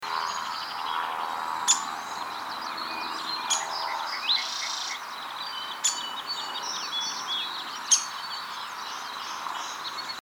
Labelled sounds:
Downy Woodpecker (Dryobates pubescens)
- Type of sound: call
- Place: San Joquin Wildlife Sanctuary, Irvine, Orange County, California, United States
- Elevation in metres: 10
- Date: 2015-05-17 10:28